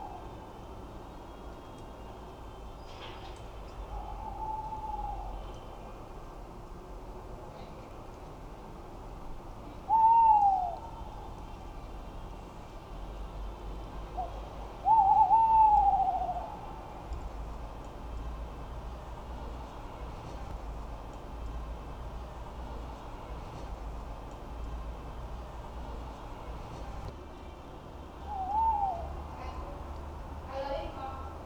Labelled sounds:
Tawny Owl (Strix aluco)
- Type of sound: song